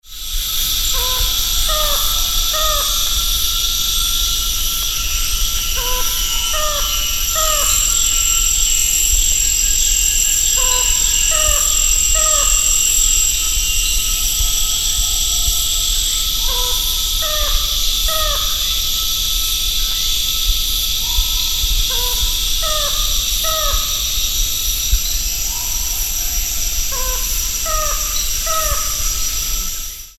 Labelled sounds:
Lined Forest Falcon (Micrastur gilvicollis)
- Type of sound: song
- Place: Pantiacolla Lodge, Manu, Madre de Dios, Peru
- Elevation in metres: 450
- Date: 2008-09-14 15:15
- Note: After playback - terrible insects!